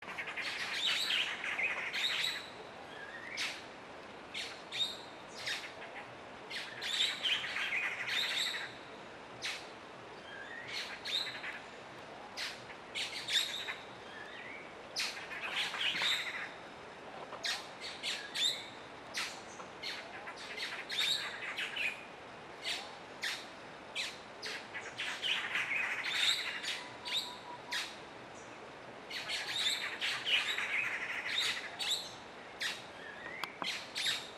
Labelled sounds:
Black-headed Saltator (Saltator atriceps)
- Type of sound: song
- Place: Parque Nacional Montecristo, Metapan, Santa Ana, El Salvador
- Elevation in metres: 800
- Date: 2013-05-20 08:31